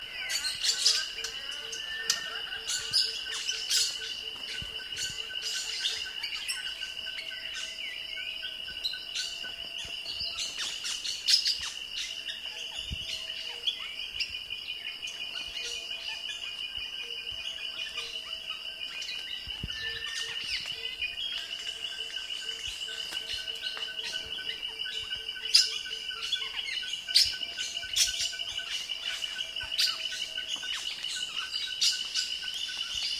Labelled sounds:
Red-vented Malimbe (Malimbus scutatus)
- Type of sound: call, song
- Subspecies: scutatus
- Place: Parc National d'Azagny, Ivory Coast
- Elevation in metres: 10
- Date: 2016-09-17 09:00
- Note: Family group foraging 3-4 meters from the ground